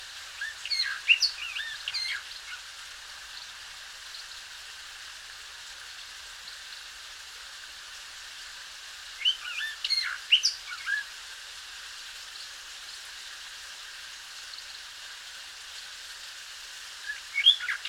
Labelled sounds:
Blue Mockingbird (Melanotis caerulescens)
- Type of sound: song
- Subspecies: caerulescens
- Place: MX Distrito federal la Loma baja, Mexico
- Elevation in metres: 2400
- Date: 2019-03-17 09:30
- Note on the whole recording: wildtronics mono amplified TAscam Dr05 audacity normalized a -2db, aufilter a 1.5 db. small stream between bird and recording